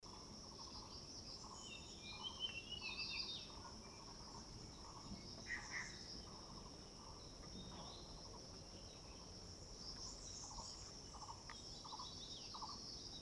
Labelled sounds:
Pale Blue Flycatcher (Cyornis unicolor)
- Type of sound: song
- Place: Tashiding, West Sikkim, India
- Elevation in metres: 1400
- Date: 2017-05-29 07:43